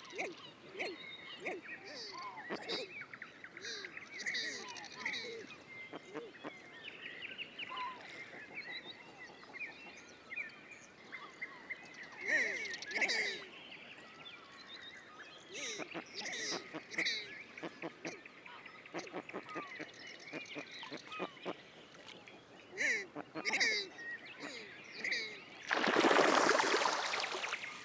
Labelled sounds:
Red-breasted Merganser (Mergus serrator)
- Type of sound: song